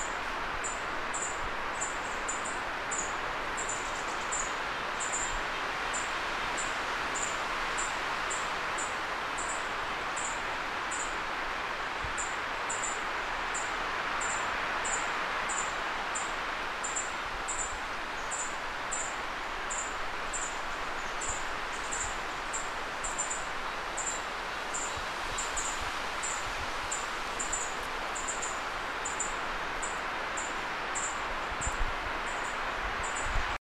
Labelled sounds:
Orange-crowned Warbler (Leiothlypis celata)